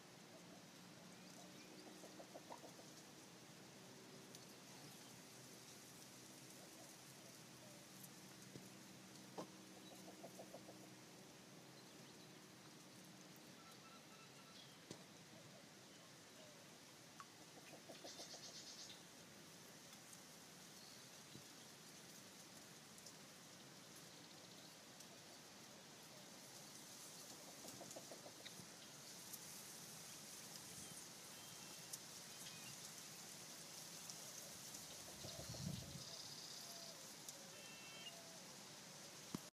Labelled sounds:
Least Bittern (Ixobrychus exilis)
- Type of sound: call